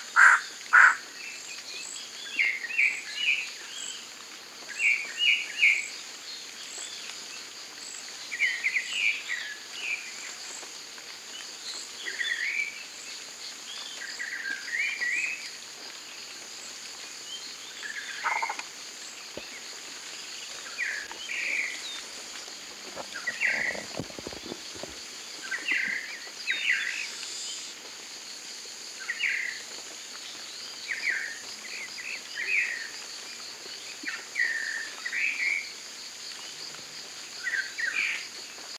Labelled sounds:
Tropical Mockingbird (Mimus gilvus)
- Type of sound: song